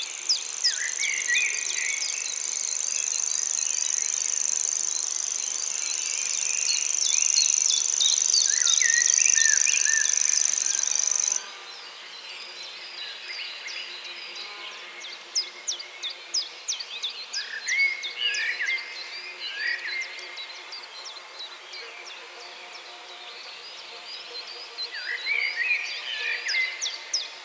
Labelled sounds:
Common Grasshopper Warbler (Locustella naevia)
- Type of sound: song